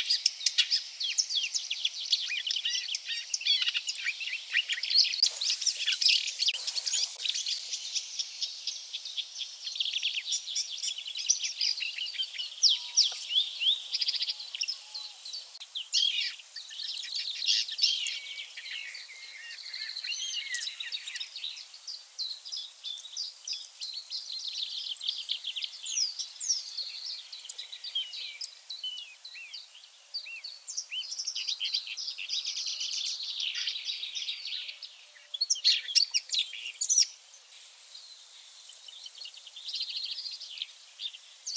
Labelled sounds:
Marsh Warbler (Acrocephalus palustris)